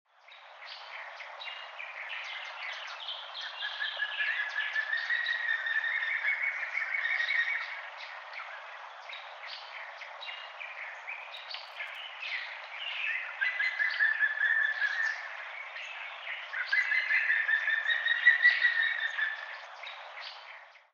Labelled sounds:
Crowned Eagle (Stephanoaetus coronatus)
- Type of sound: begging call, call
- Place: Karura Forest (nr Sharky's Gate) Nairobi, Kenya
- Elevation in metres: 1600
- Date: 2015-11-25 09:30